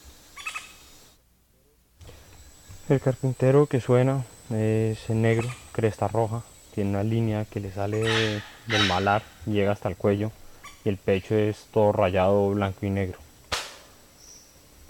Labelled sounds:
Crimson-crested Woodpecker (Campephilus melanoleucos)